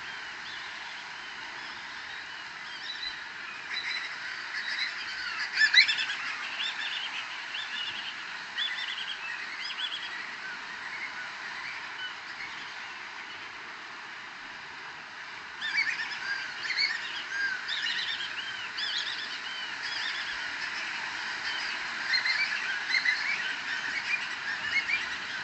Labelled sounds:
Barolo Shearwater (Puffinus baroli)